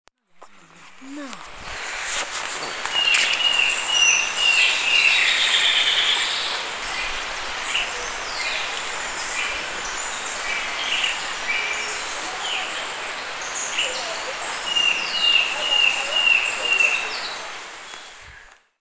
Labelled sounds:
Blue-lored Antbird (Percnostola immaculata)
- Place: Cali, Valle del Cauca, Colombia
- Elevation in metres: 1800
- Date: 2020-11-29 16:30